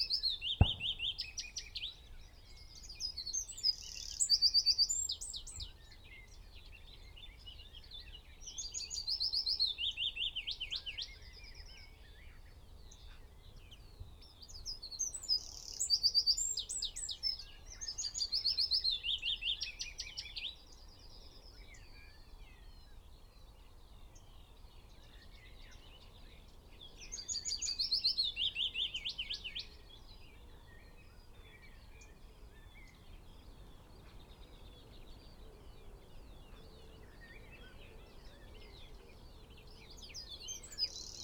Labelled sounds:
Willow Warbler (Phylloscopus trochilus)
- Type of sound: song